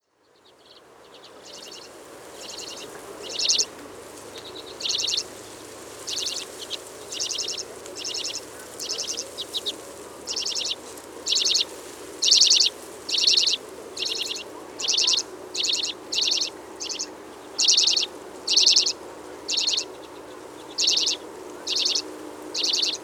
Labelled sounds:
Lesser Redpoll (Acanthis cabaret)
- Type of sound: call, flight call
- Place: San Valentino Alla Muta, Bolzano, Trentino-Alto Adige/Südtirol, Italy
- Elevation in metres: 1500
- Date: 2014-07-18 14:30